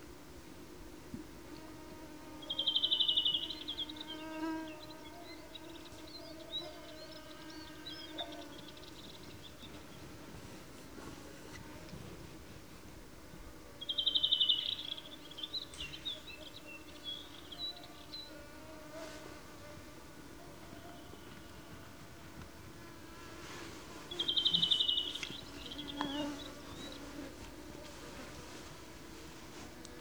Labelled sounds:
Redwing (Turdus iliacus)
- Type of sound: song
- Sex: male
- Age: adult
- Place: Aurskog-Høland Municipality, Akershus, Norway
- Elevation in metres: 280
- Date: 2021-06-05 22:20
- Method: in the hand